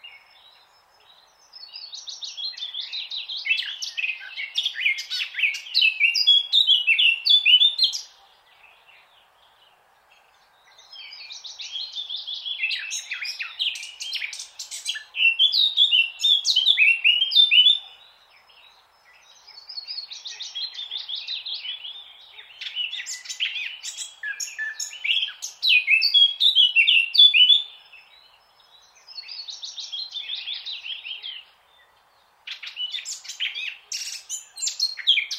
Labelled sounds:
Eurasian Blackcap (Sylvia atricapilla)
- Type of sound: song